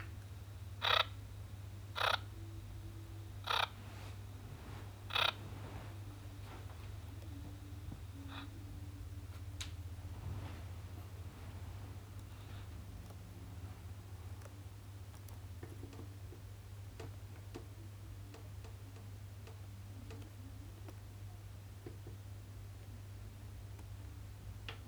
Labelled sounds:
Corsican Bush-cricket (Rhacocleis corsicana)
- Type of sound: calling song
- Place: Corsica, Col de Bavella, 10VIII2006, France
- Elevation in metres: 1300
- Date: 2006-08-16 21:32